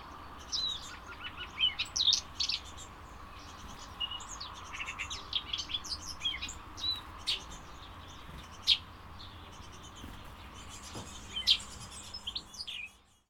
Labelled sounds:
Common Whitethroat (Curruca communis)
- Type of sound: song